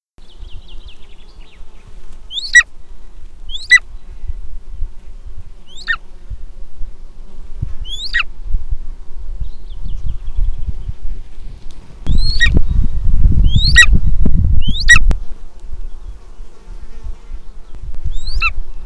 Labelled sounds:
Golden Eagle (Aquila chrysaetos)
- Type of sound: alarm call
- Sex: female
- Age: adult
- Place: Arrondissement de Narbonne (near Laroque-de-Fa), Aude, Occitanie, France
- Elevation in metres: 500
- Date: 2023-03-21 12:00
- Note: Adult female golden eagle scavenging on dead goat. Alarming against an other adult female golden eagle